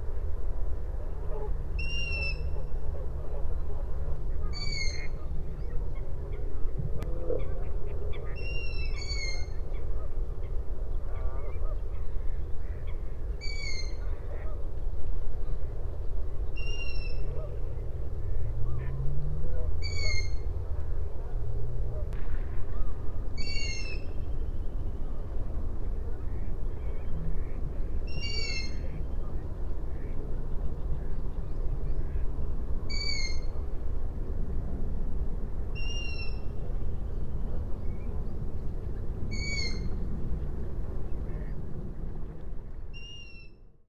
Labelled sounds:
Long-eared Owl (Asio otus)
- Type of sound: begging call